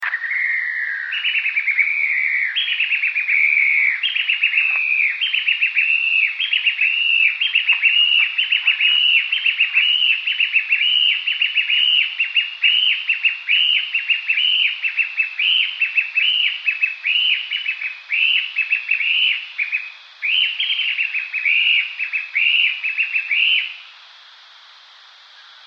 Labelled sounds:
White-breasted Mesite (Mesitornis variegatus)
- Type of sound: call
- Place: Ampijoroa Station, Ankarafonsika NP, Mahajanga Prov., Madagascar
- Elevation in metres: 120
- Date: 2010-11-22 10:21